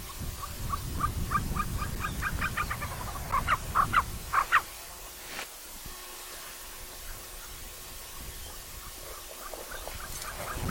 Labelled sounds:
Tibetan Snowcock (Tetraogallus tibetanus)